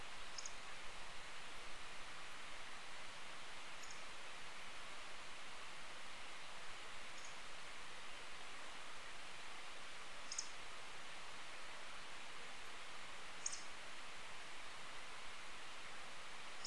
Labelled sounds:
Eurasian Woodcock (Scolopax rusticola)
- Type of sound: song, antagonistic behaviour?
- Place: Bieszczady Mountains, Poland
- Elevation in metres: 850
- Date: 2020-04-18 5:40